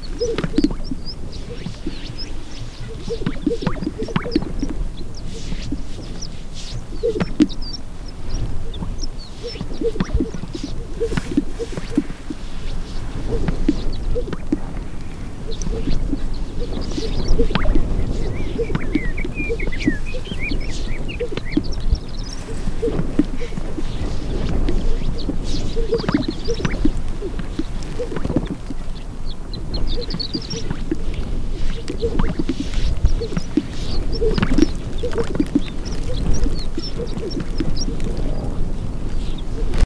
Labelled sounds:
Sage Grouse (Centrocercus urophasianus)
- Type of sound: song